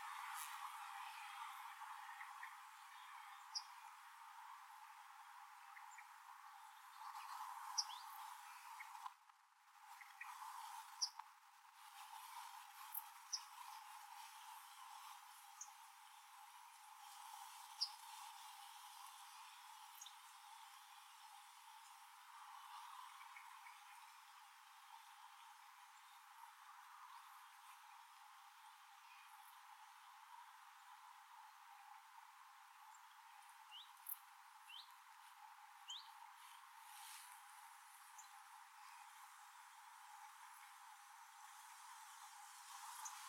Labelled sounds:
Yellowhammer (Emberiza citrinella)
- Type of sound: call